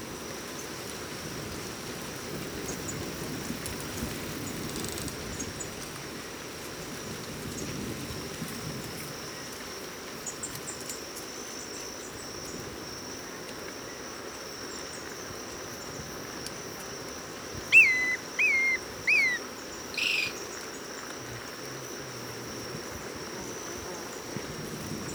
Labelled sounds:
Pale-edged Flycatcher (Myiarchus cephalotes)